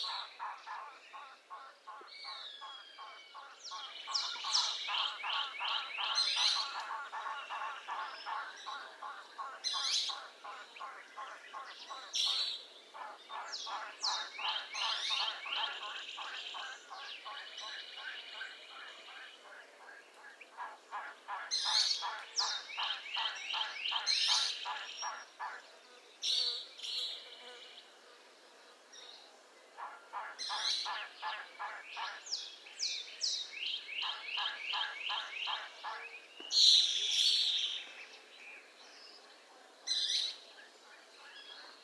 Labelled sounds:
Elegant Trogon (Trogon elegans)